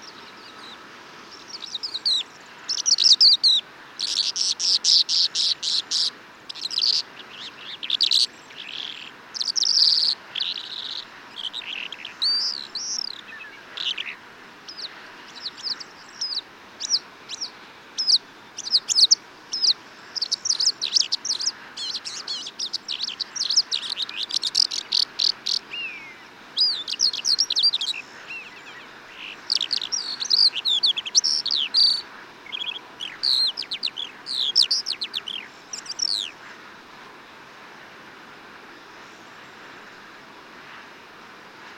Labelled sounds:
Calandra Lark (Melanocorypha calandra)
- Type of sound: song